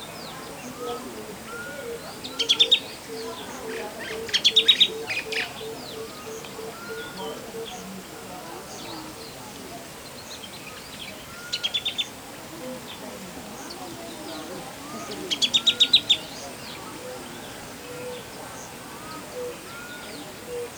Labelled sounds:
Marico Sunbird (Cinnyris mariquensis)
- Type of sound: call